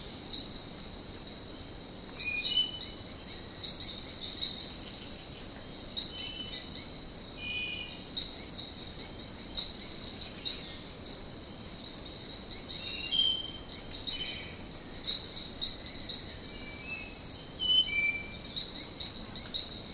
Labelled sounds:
Speckled Nightingale-Thrush (Catharus maculatus)